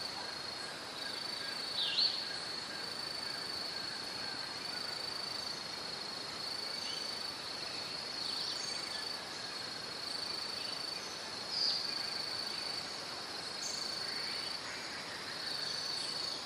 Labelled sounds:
Greenish Elaenia (Myiopagis viridicata)
- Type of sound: call
- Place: Salvador do Sul, Rio Grande do Sul, Brazil
- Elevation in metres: 500
- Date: 2013-03-01 08:00